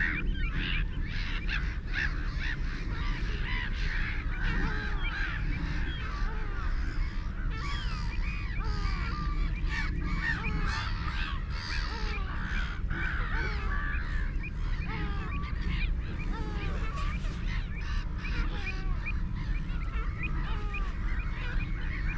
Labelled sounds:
Black-headed Gull (Chroicocephalus ridibundus)
- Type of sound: call